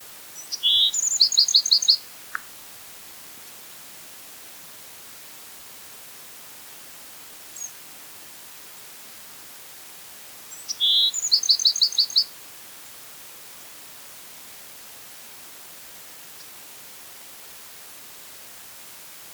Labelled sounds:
Bewick's Wren (Thryomanes bewickii)
- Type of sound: call
- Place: Owen's Gorge, Mono County, California, United States
- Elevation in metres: 2000
- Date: 2020-09-05 11:00